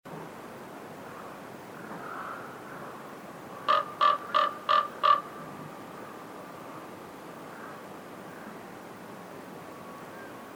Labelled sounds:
Northern Raven (Corvus corax)
- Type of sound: call
- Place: Revelstoke, Columbia-Shuswap, British Columbia, Canada
- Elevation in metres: 440
- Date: 2017-08-29 09:00